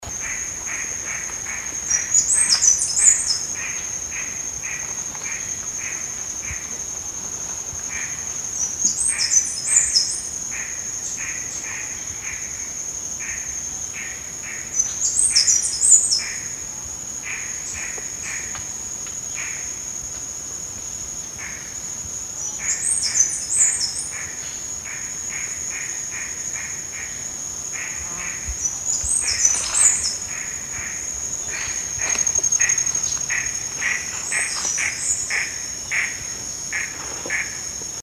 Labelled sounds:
Orange-fronted Barbet (Capito squamatus)
- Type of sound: call
- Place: Esmeraldas: Canandé ridge trail, Ecuador
- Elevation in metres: 544
- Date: 2005-10-18 10:20